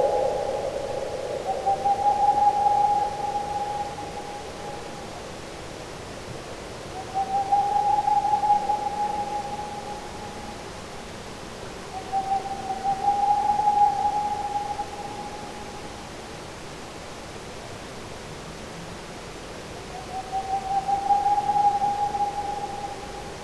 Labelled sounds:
Boreal Owl (Aegolius funereus)
- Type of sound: song